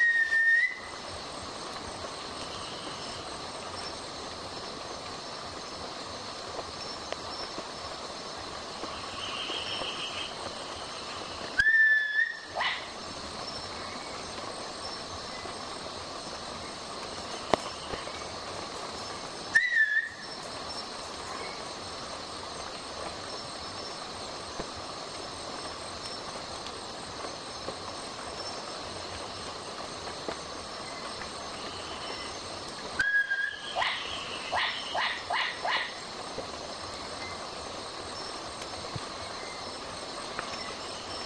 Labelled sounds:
Solomons Frogmouth (Rigidipenna inexpectata)